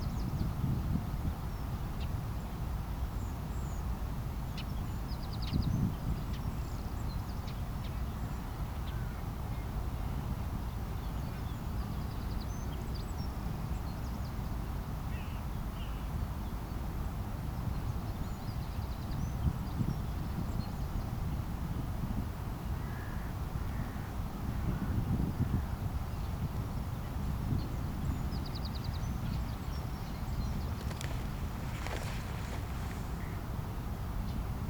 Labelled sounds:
Eurasian Tree Sparrow (Passer montanus)
- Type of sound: flight call
- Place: 's-Hertogenbosch, 's-Hertogenbosch, Noord-Brabant, Netherlands
- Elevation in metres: 0
- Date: 2020-03-04 08:15